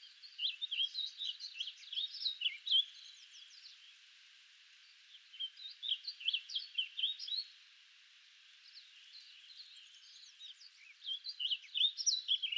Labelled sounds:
Warbling Vireo (Vireo gilvus)
- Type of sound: song